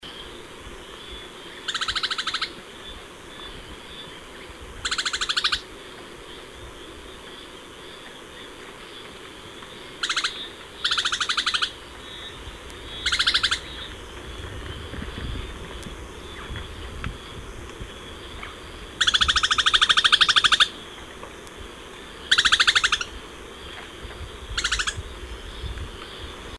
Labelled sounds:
Zeledon's Antbird (Percnostola zeledoni)
- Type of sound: alarm
- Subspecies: berlepschi
- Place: Pichincha: Maquipucuna, Ecuador
- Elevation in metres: 1850
- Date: 1993-03-31